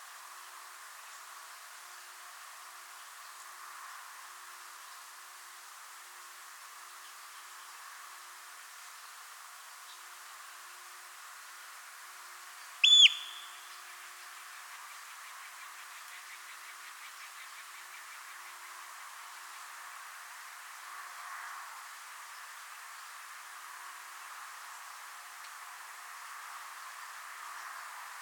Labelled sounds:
Eurasian Oystercatcher (Haematopus ostralegus)
- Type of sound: flight call